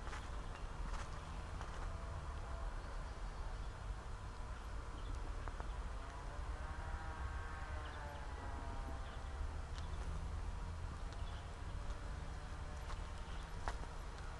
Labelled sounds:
European Greenfinch (Chloris chloris)
- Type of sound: song